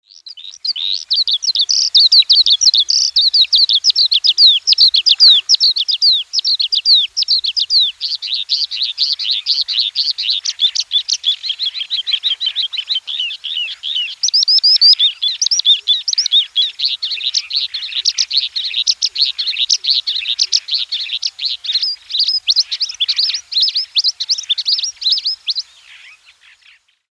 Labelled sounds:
Oriental Skylark (Alauda gulgula)
- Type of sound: song
- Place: Nagarhole National Park, Karnataka, India
- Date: 1996-12-24